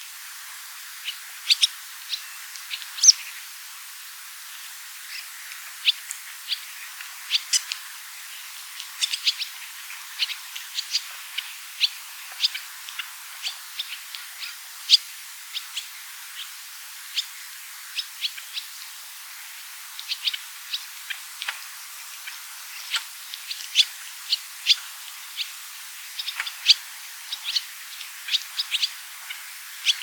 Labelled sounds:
Barn Swallow (Hirundo rustica)
- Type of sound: flight call
- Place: Hyères, Var, Provence-Alpes-Côte d'Azur, France
- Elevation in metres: 0
- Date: 2017-04-27 18:30